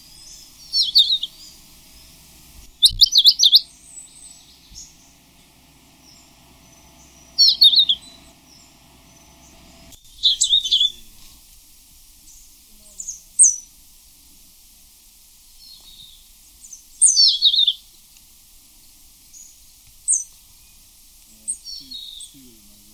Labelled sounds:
Sulawesi Myzomela (Myzomela chloroptera)
- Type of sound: call, song
- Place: Lore Lindu National Park, Sulawesi, Indonesia
- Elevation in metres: 1900
- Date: 2015-10-15 08:30